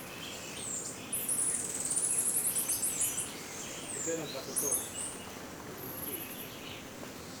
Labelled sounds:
Antillean Mango (Anthracothorax dominicus)
- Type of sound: flight call
- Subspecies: dominicus
- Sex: male
- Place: Los Limones, Dominican Republic
- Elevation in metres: 280
- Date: 2014-09-30 10:30
- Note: Code: DOMINIC_1900